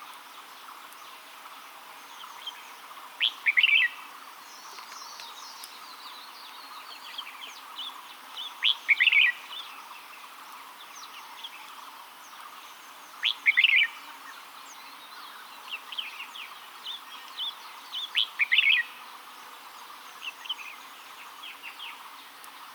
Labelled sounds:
Red-whiskered Bulbul (Pycnonotus jocosus)
- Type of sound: song